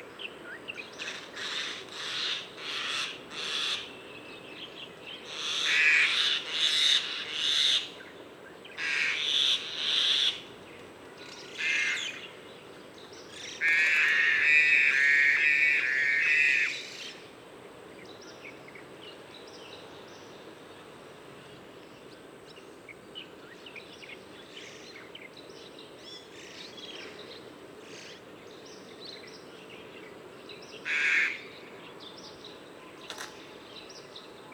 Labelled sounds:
Black-collared Starling (Gracupica nigricollis)
- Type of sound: call